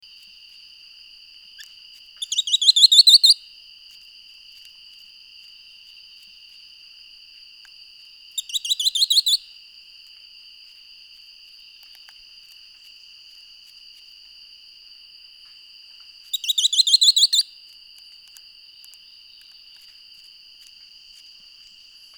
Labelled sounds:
Wedge-billed Woodcreeper (Glyphorynchus spirurus)
- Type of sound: song
- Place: RNA Arrierito Antioqueño, Anorí, Antioquia, Colombia
- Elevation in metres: 1500
- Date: 2011-06-18 07:00